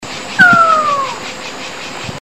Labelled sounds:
Collared Forest Falcon (Micrastur semitorquatus)
- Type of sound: call
- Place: Hacienda Gasnoña Ibagué -Tolima, Colombia
- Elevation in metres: 640
- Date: 2007-02-10 09:00